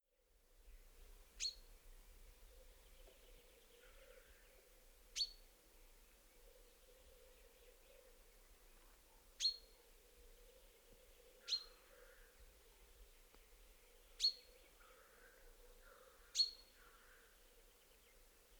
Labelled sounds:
Common Chaffinch (Fringilla coelebs)
- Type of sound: call
- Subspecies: coelebs
- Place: Vetepere, Järva Parish, Järva maakond, Estonia
- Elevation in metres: 80
- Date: 2019-04-19 07:00